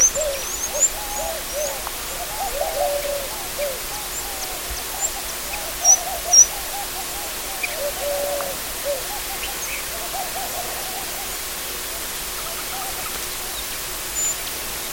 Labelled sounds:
Small Minivet (Pericrocotus cinnamomeus)
- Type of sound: call, song
- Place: Siyana, Jalore, Rajasthan, India
- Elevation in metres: 180
- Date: 2016-01-17 15:00